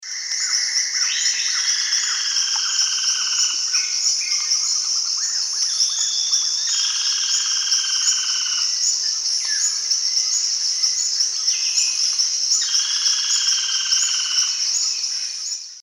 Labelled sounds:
Olive-backed Foliage-gleaner (Automolus infuscatus)
- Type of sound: song
- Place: Reserva Extrativista Alto Juruá. Foz do Tejo, Brazil
- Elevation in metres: 220
- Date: 1999-09-30 07:14